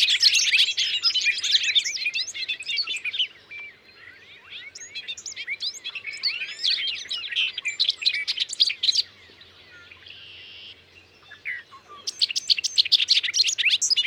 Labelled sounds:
Bobolink (Dolichonyx oryzivorus)
- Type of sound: song